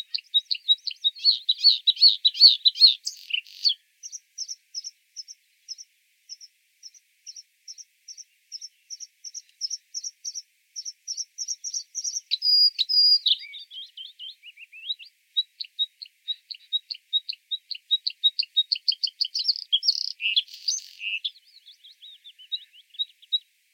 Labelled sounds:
Bluethroat (Luscinia svecica)
- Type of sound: song